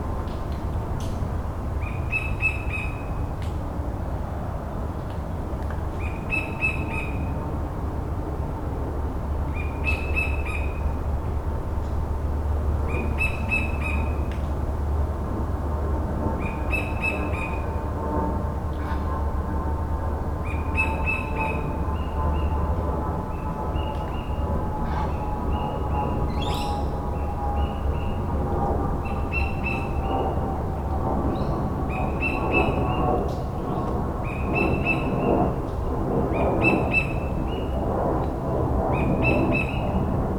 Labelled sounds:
Torresian Kingfisher (Todiramphus sordidus)
- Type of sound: call